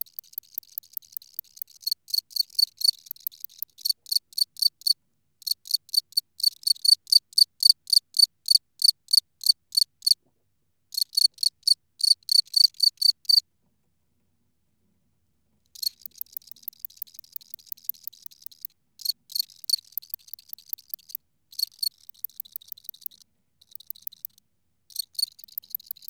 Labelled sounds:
Field Cricket (Gryllus campestris)
- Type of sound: courtship song